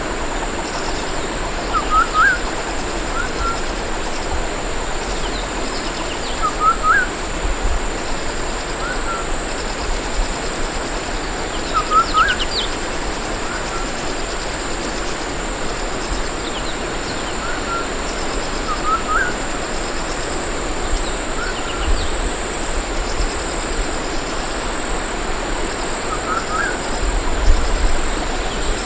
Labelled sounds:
Streak-breasted Scimitar Babbler (Pomatorhinus ruficollis)
- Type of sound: song